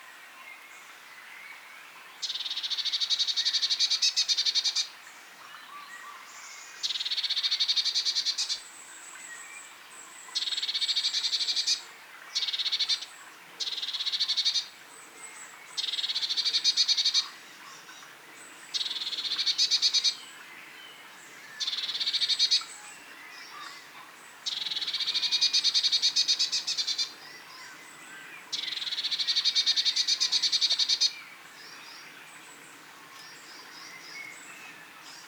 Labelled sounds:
Eurasian Blue Tit (Cyanistes caeruleus)